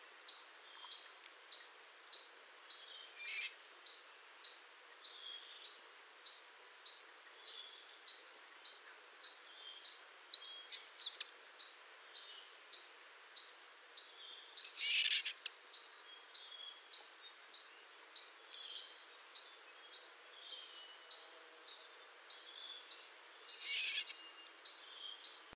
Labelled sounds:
White-rumped Hawk (Parabuteo leucorrhous)
- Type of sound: call